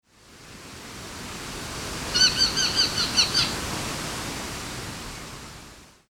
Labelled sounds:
Eurasian Hobby (Falco subbuteo)
- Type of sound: call
- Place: Naturpark Stromberg-Heuchelberg, Baden-Württemberg, Germany
- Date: 2014-06-11